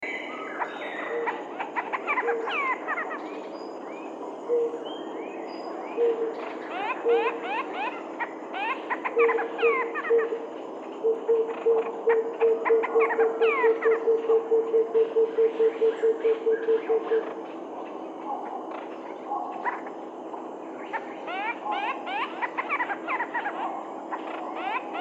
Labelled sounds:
Tambourine Dove (Turtur tympanistria)
- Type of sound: song
- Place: Lujeri Tea Estate, Mt Mulanje, Mulanje, Southern Region, Malawi
- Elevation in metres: 700
- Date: 2015-12-11 06:03